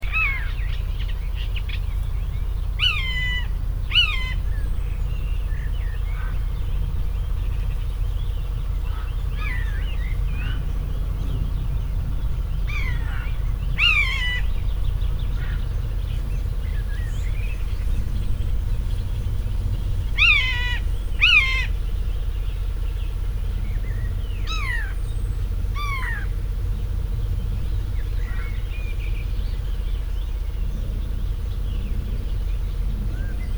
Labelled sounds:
Common Buzzard (Buteo buteo)
- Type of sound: alarm call, call
- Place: Vigalzano-Via Del Sgualdi, Provincia di Trento, Trentino-Alto Adige, Italy
- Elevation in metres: 550
- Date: 2019-07-02 07:30